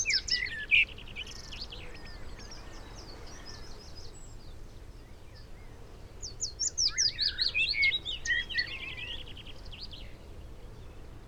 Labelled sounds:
Willow Warbler (Phylloscopus trochilus)
- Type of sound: song